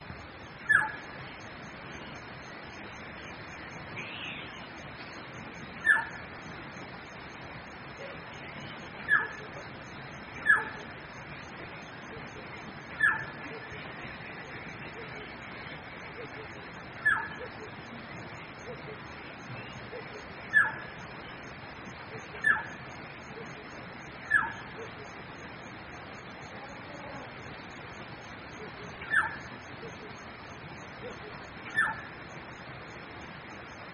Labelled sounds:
Black-headed Oriole (Oriolus larvatus)
- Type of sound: call, song
- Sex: male
- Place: Mandegee farm, oloitoktok, Kenya
- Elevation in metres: 1500
- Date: 2024-01-03 18:21